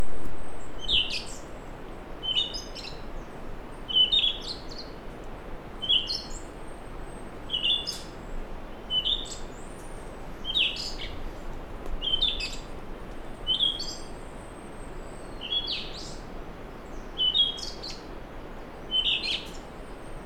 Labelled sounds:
Glossy-black Thrush (Turdus serranus)
- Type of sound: song
- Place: Chakone, La Paz, BO, Bolivia
- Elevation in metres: 3100
- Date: 2006-10-06 07:35
- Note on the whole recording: track T1204. Habitat: Canopy in secondary regrowth (no understorey). Weather: Cold, variable, overcast. Perch height: 5m. Distance to observer: 15m. Id-ed by: Voice. Sex of main vocalizer: M?. Number vocalizing: 1